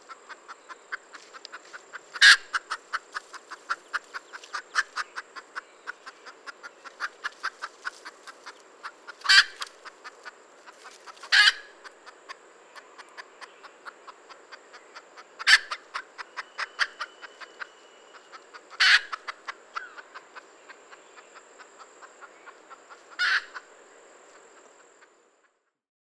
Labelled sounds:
Red Junglefowl (Gallus gallus)